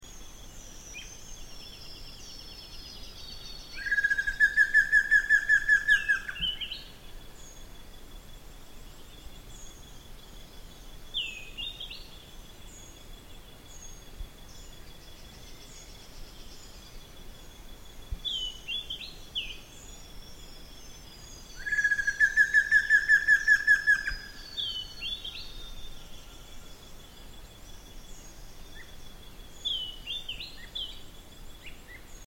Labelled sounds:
Giant Antshrike (Batara cinerea)
- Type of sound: song
- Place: Caratuva, Parque Nacional das Araucárias, Ponte Serrada, Santa Catarina, Brazil
- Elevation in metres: 1000
- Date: 2008-10-17 06:00